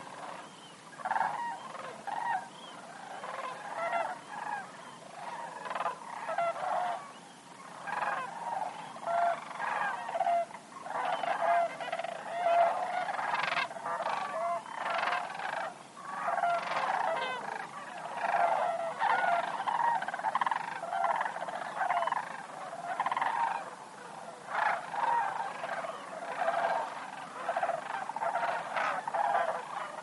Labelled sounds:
Sandhill Crane (Antigone canadensis)
- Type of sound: call